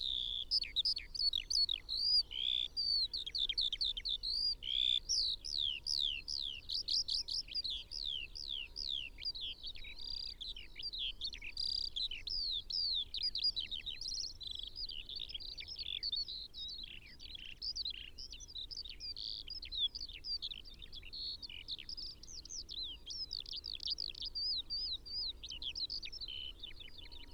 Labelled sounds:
Eurasian Skylark (Alauda arvensis)
- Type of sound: song
- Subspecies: arvensis
- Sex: male
- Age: adult
- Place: Ryedale District (near West Lutton), North Yorkshire, England, United Kingdom
- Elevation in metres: 120
- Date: 2023-06-28 07:40